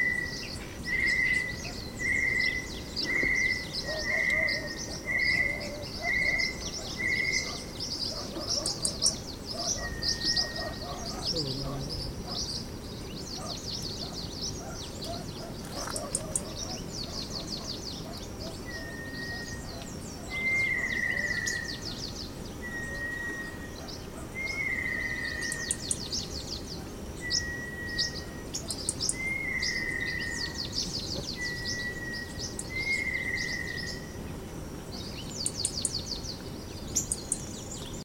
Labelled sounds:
Little Tinamou (Crypturellus soui)
- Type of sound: song